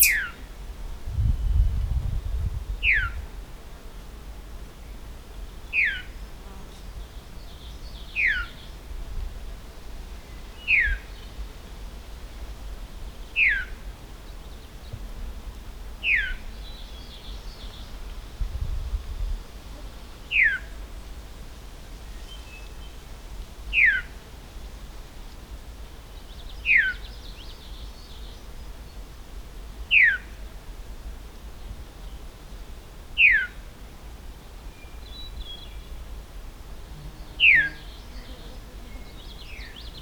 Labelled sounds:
Veery (Catharus fuscescens)